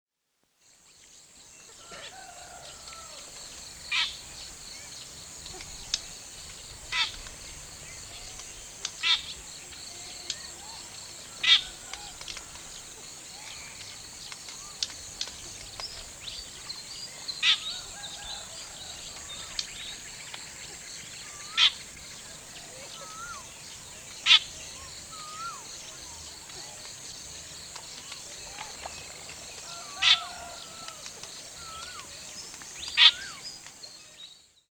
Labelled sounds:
Oriental Reed Warbler (Acrocephalus orientalis)
- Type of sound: call
- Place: Ang Trapeang Thmaw, Cambodia
- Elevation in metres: 100